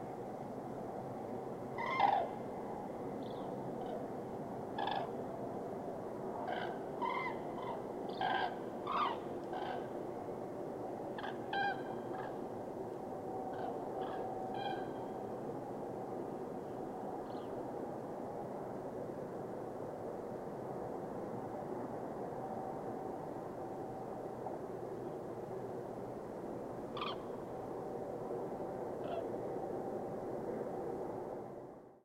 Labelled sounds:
Common Crane (Grus grus)
- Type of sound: flight call